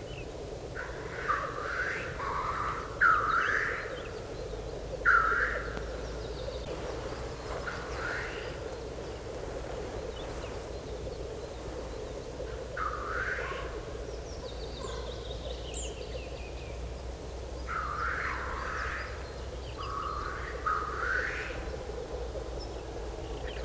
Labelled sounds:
Black Grouse (Lyrurus tetrix)
- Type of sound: song